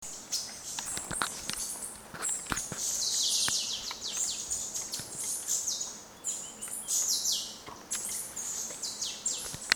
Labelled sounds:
Tawny-crested Tanager (Tachyphonus delatrii)
- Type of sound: call
- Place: Pico Dama, Gracias a Dios Department, Honduras
- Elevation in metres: 280
- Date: 2016-09-25 10:00